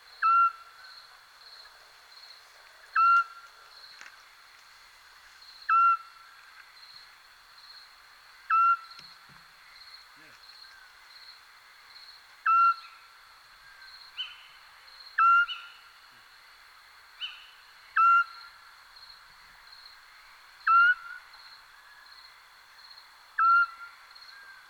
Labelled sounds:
Eurasian Scops Owl (Otus scops)
- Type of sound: song